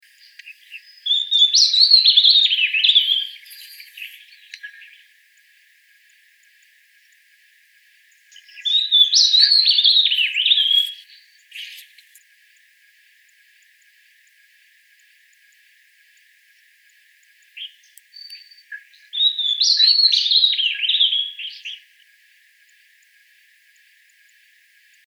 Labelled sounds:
Chinese Cupwing (Pnoepyga mutica)
- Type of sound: song
- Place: Ya'an, Sichuan, China
- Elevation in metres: 550
- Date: 2021-12-08 08:38